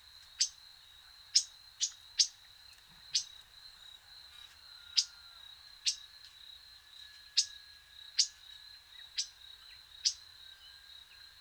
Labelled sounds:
Bewick's Wren (Thryomanes bewickii)
- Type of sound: call
- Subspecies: mexicanus
- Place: San Agustín Etla, Oaxaca, Mexico
- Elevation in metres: 1800
- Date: 2020-08-11 09:30
- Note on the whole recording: wildtronics mono amplified , Tascam Dr05 Audacity normalized -10db, aufilter